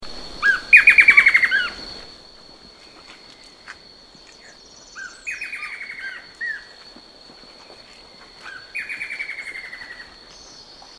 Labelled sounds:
Blackish Antbird (Cercomacroides nigrescens)
- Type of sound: song
- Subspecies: aequatorialis
- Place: Affluentes, Peru
- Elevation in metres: 1418
- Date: 2009-07-05 7:00